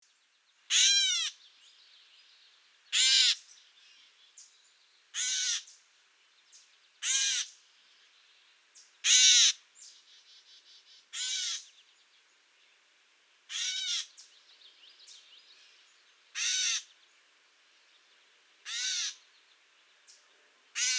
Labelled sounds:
Grey Catbird (Dumetella carolinensis)
- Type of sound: call
- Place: Murphy-Hanrehan Park Reserve, Dakota, Minnesota, United States
- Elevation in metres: 300
- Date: 2013-07-27 06:17